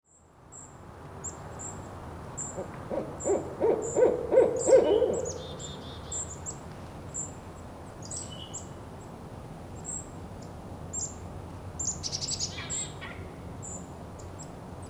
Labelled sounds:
Barred Owl (Strix varia)
- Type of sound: alarm call, call
- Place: Massachusetts (near Wayland), Middlesex County, Massachusetts, United States
- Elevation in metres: 90
- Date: 2017-04-09 10:30
- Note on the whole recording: Location may be near a nesting site. Agitated adult pair, one or both calling. Equipment used: Sony PCM-D100, wind suppression